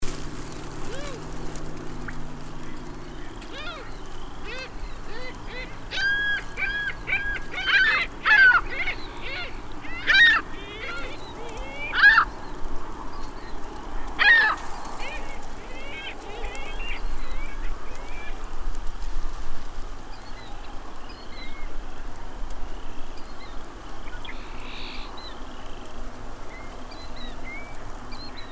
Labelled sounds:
Ring-billed Gull (Larus delawarensis)
- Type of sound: Recorded on a Marantz PMD661 recorder using a Sennheiser ME66 microphone. playback-used:no